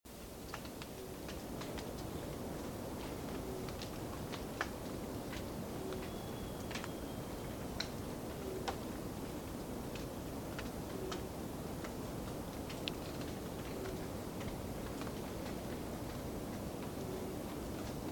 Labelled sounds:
Slaty-crowned Antpitta (Grallaricula nana)